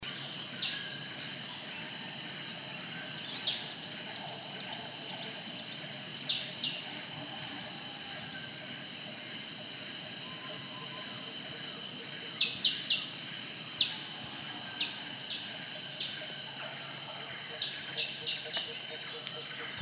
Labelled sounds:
Purple-naped Sunbird (Kurochkinegramma hypogrammicum)
- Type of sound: call
- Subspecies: hypogrammicum
- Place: Kubah National Park, nr Park HQ, Sarawak, Malaysia
- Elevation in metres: 180
- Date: 2014-02-16 08:47